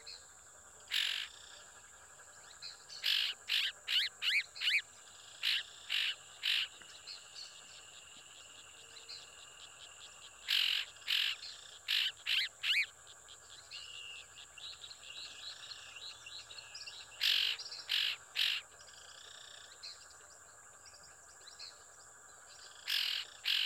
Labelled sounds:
Black-capped Donacobius (Donacobius atricapilla)